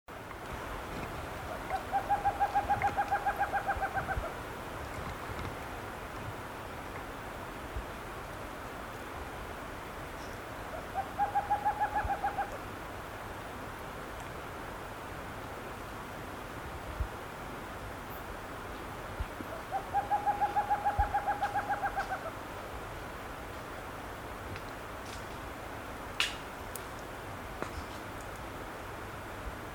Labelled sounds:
Koepcke's Screech Owl (Megascops koepckeae)
- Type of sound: song
- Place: Peru Bosque Cachil, Peru
- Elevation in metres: 2500
- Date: 2010-07-20 19:45